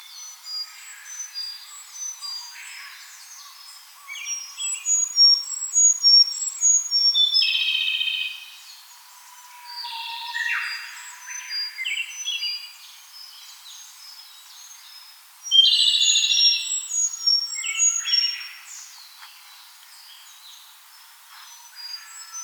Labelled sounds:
Japanese Robin (Larvivora akahige)
- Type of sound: song
- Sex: male
- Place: Hamanaka, Akkeshi-gun, Hokkaido, Japan
- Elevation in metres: 20
- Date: 2019-05-23 7:08